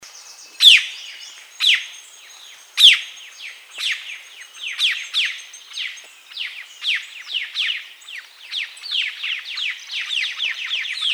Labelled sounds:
White-capped Tanager (Sericossypha albocristata)
- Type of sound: call
- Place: ECOAN Lodge, Abra Patricia, San Martin, Peru
- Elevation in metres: 2200
- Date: 2013-06-30 07:00
- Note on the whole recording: Response to playback from a group of 5 birds (2 on mic) perched about 5m up in disturbed road-edge woodland. When flying in, they coasted like jays with shallow wingbeats when flapping. After this cut, they departed upslope to join the remainder of the flock